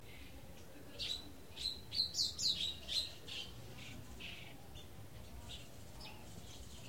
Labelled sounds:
Pale Baywing (Agelaioides fringillarius)
- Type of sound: call, song
- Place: Poções, Bahia, Brazil
- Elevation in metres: 900
- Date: 2017-02-04 03:30